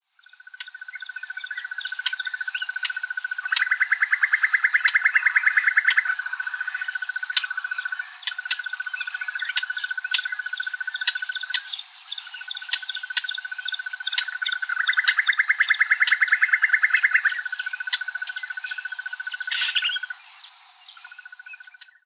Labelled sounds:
Marsh Warbler (Acrocephalus palustris)
- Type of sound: alarm call
- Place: City of Matlosana (near Dominion Reefs), Southern DC, North West, South Africa
- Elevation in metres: 1400
- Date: 2021-02-27 05:30
- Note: Calling from very growth of thorn trees